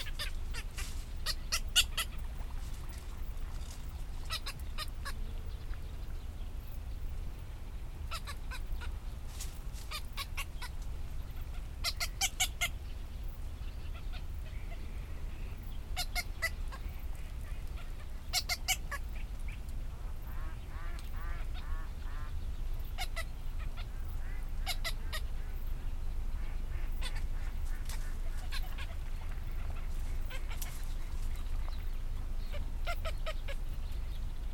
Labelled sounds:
Little Bittern (Ixobrychus minutus)
- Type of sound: begging call